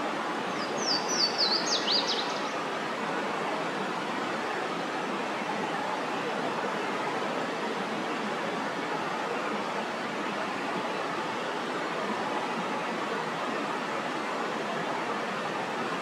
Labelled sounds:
Louisiana Waterthrush (Parkesia motacilla)
- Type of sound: song